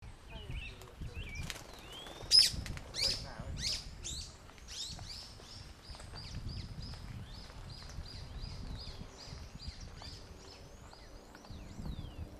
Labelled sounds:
Golden-crowned Flycatcher (Myiodynastes chrysocephalus)
- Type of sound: call
- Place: El 18, Valle del Cauca, Colombia
- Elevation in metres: 1900
- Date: 2010-02-02 07:00